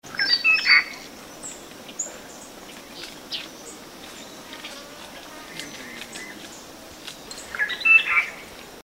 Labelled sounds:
Grey Treepie (Dendrocitta formosae)
- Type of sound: call
- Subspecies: himalayana
- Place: Zhemgang, Bhutan
- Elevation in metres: 1900
- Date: 2012-11-11 13:30